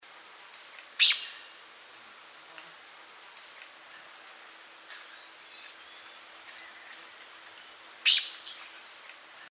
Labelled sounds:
Chestnut-belted Gnateater (Conopophaga aurita)
- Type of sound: alarm call
- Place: Rio Cristalino, Alta Floresta, Mato Grosso, Brazil
- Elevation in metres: 260
- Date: 2008-08-28 17:00
- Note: DCB 639-6